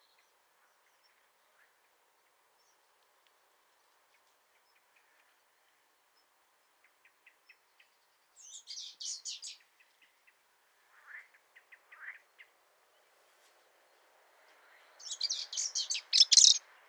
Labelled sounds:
Moltoni's Warbler (Curruca subalpina)
- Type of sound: song